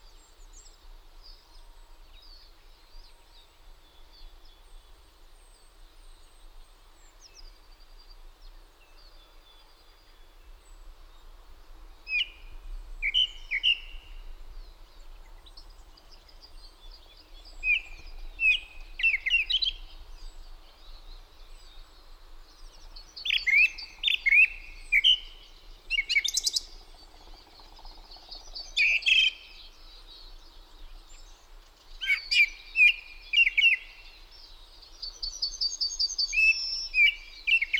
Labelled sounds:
Song Thrush (Turdus philomelos)
- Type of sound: song